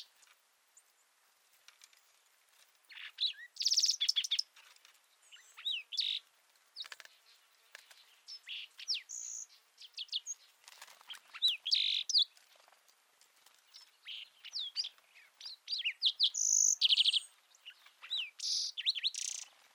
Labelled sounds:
Green-tailed Towhee (Pipilo chlorurus)
- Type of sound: song